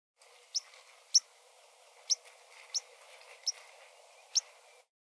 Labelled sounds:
White-crowned Sparrow (Zonotrichia leucophrys)
- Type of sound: alarm call
- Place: Quilomene Wildlife Area, Kittitas Co., WA, United States
- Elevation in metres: 640
- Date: 2009-05-03 13:40
- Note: Human sounds filtered out